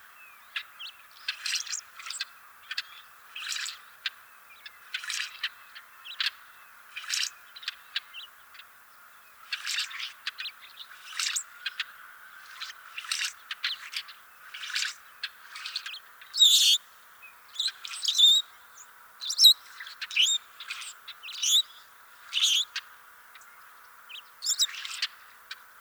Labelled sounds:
Brewer's Blackbird (Euphagus cyanocephalus)